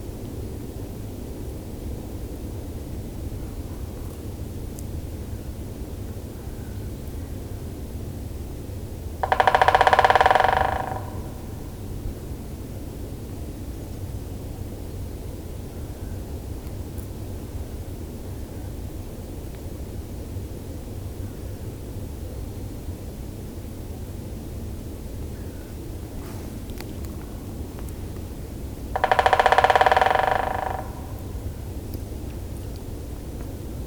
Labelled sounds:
White-backed Woodpecker (Dendrocopos leucotos)
- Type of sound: drumming